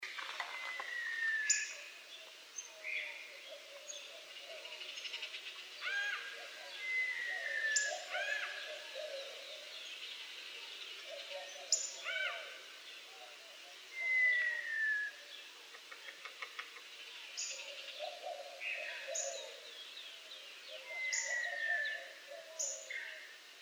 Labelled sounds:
Montezuma Quail (Cyrtonyx montezumae)
- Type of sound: call
- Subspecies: mearnsi
- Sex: male
- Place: Portal, Arizona, United States
- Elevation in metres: 1400
- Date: 2014-07-21 07:14